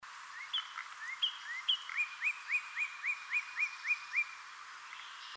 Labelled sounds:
Northern Cardinal (Cardinalis cardinalis)
- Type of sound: song
- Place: Bear Creek, Oakland County, Michigan, United States
- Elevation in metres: 300
- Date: 2016-05-04 08:30